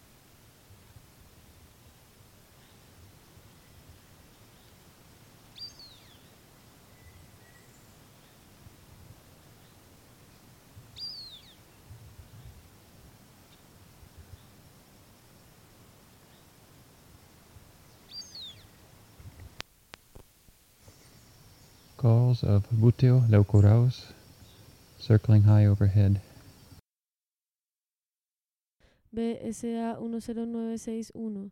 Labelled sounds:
White-rumped Hawk (Parabuteo leucorrhous)
- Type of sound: song